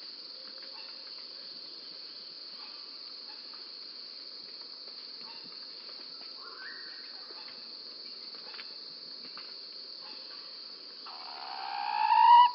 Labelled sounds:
North Moluccan Pitta (Erythropitta rufiventris)
- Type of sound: song